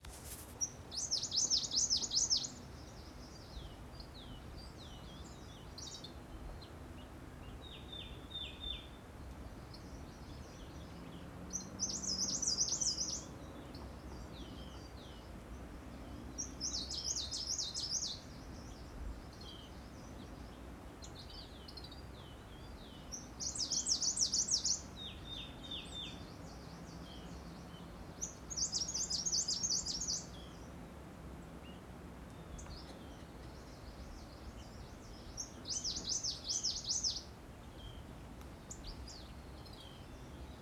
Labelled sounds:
Blyth's Leaf Warbler (Phylloscopus reguloides)
- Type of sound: song
- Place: Wu Wei Temple, Dali, Yunnan, China
- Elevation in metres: 2300
- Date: 2023-05-13 12:00